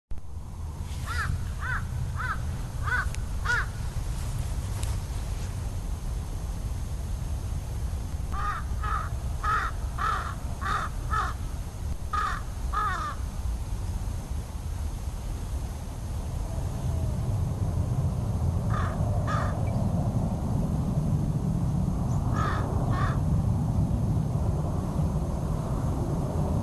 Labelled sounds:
Large-billed Crow (Corvus macrorhynchos)
- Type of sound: call
- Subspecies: mandshuricus
- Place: Samnak Riverside Park, Samnak-dong, Busan, South Korea
- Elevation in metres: 0
- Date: 2014-11-16 12:00
- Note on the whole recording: Recording made using LG Optimus smartphone; no editing or alteration of the original track. Natural calls of a single Large-billed Crow near the marina at Samnak Riverside Park. Calling from an isolated young sapling; the bird appeared to be pulling at the leaves or branches intermittently. Richard's pipits and Eurasian magpies can be heard in the background